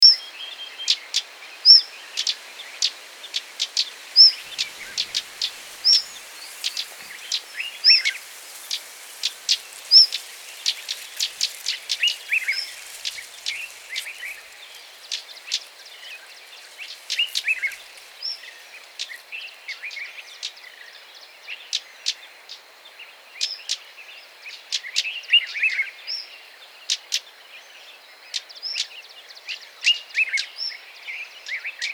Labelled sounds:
African Stonechat (Saxicola torquatus)
- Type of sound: call
- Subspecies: promiscuus
- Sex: female, male
- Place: Malawi - Luwawa Forest Lodge area, Mzimba, Northern Region, Malawi
- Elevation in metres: 1600
- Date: 2015-11-29 06:14
- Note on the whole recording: Same pair as on XC311679, XC311680. Both members of pair giving lower pitched calls, but only female giving the higher pitched calls